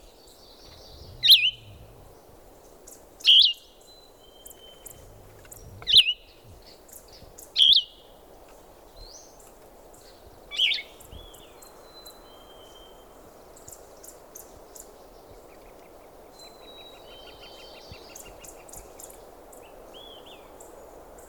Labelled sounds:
Cassin's Vireo (Vireo cassinii)
- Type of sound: song